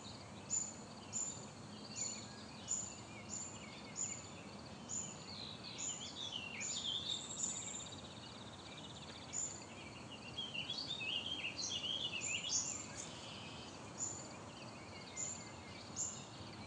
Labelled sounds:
Warbling Vireo (Vireo gilvus)
- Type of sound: song